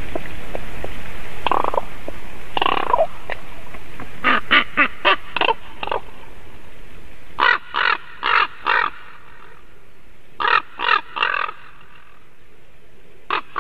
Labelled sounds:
Northern Raven (Corvus corax)